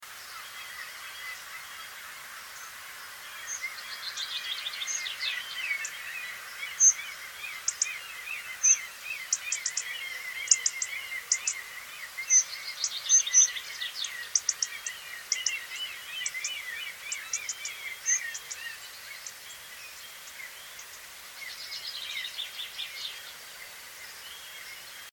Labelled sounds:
European Robin (Erithacus rubecula)
- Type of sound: flight call
- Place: Solberga, Sweden
- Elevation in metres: 40
- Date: 2021-04-11 10:02